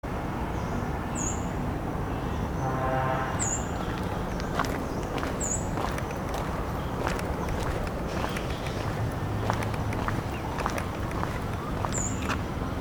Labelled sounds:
Scarlet-backed Flowerpecker (Dicaeum cruentatum)
- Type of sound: song
- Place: Lăk, Đắk Lắk, Vietnam
- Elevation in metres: 500
- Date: 2016-01-27 08:30